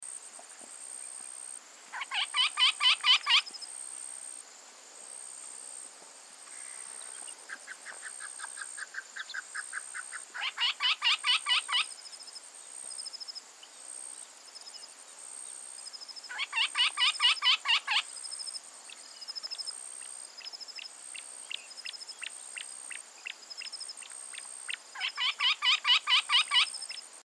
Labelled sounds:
Red-throated Wryneck (Jynx ruficollis)
- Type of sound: call, song
- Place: Kalwelwa (plains), Northwestern Province, Zambia
- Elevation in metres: 1400
- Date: 2021-12-11 17:00